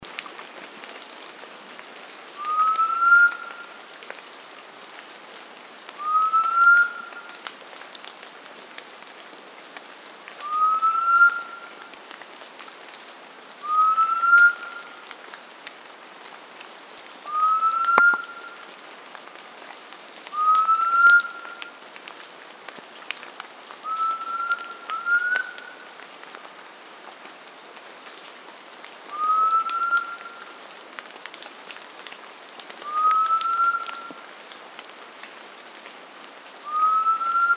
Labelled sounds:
White-necklaced Partridge (Arborophila gingica)
- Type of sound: call
- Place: Emei Feng, Fujian, China
- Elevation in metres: 1500
- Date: 2014-05-13 07:15